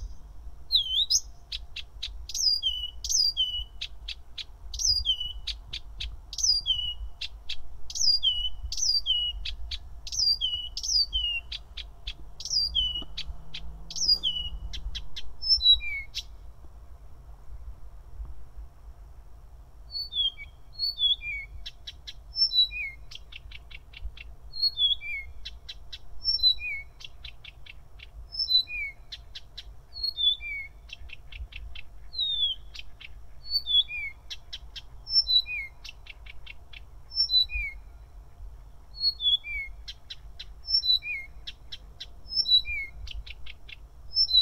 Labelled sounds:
Blyth's Reed Warbler (Acrocephalus dumetorum)